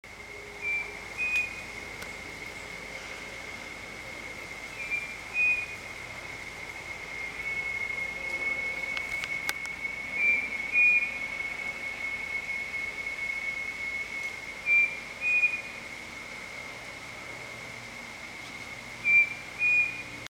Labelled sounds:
Striped Cuckoo (Tapera naevia)
- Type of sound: call
- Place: El Zamorano, San Antonio de Oriente, Francisco Morazán, Honduras
- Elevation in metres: 800
- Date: 2018-03-31 10:00